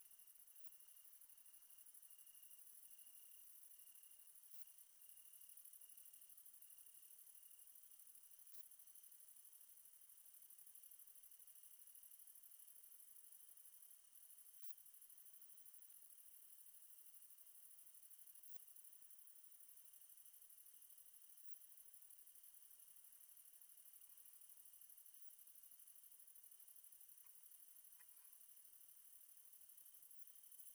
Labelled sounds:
Bei-Bienko's Bush-cricket (Yersinella beybienkoi)
- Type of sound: calling song
- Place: Arrondissement de Nice (near La Brigue), Alpes-Maritimes, Provence-Alpes-Côte d'Azur, France
- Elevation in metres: 1500
- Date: 2023-08-21 23:00